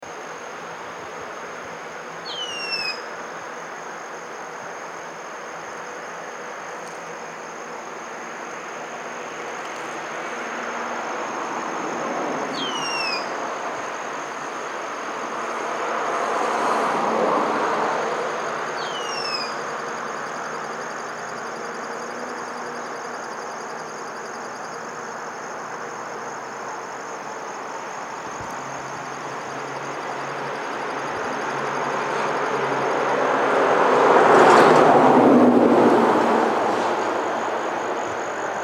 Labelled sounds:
Black-and-crimson Oriole (Oriolus cruentus)
- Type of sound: call
- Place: Sabah (Malaysia), Malaysia
- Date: 2002-01-09
- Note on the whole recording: bird calling, traffic noise